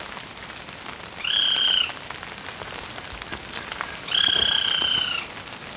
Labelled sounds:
Pale-bellied Tapaculo (Scytalopus griseicollis)
- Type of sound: song
- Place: Guayabetal, Cundinamarca, Colombia
- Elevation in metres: 2900
- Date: 2016-10-09 08:32